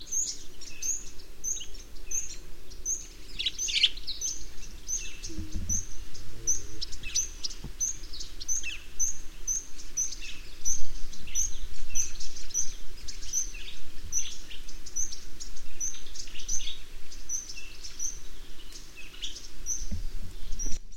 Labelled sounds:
Blue-throated Mountaingem (Lampornis clemenciae)
- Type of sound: call
- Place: Cuajimoloyas, Oaxaca, Mexico
- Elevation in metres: 3100
- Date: 2014-02-04 08:00
- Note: flying